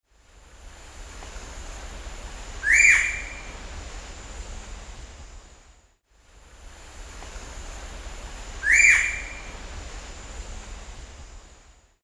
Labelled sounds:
Rufous Piha (Lipaugus unirufus)
- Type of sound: call
- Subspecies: castaneotinctus
- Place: Esmeraldas: Charco Vicente, Río San Miguel, Cotacachi-Cayapas Ecological Reserve, Ecuador
- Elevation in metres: 300
- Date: 2001-03-21